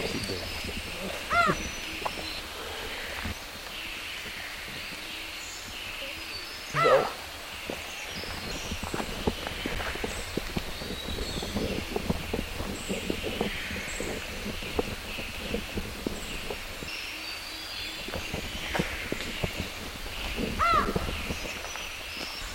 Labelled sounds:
Spot-tailed Sparrowhawk (Accipiter trinotatus)
- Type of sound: call
- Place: Lore Lindu National Park, Sulawesi, Indonesia
- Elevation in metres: 1900
- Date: 2013-09-29 16:00